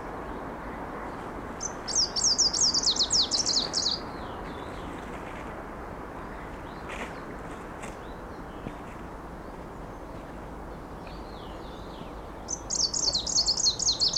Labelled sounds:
Greenish Warbler (Phylloscopus trochiloides)
- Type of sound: song